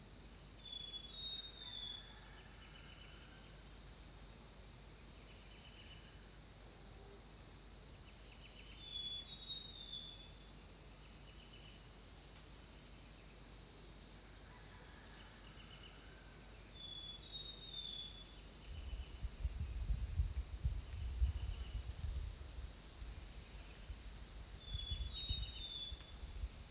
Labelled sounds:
Spot-necked Babbler (Stachyris strialata)
- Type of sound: song
- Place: Ming Feng boardwalk trail at Jianfengling, Hainan Sheng, China
- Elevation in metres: 950
- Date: 2024-02-28 08:00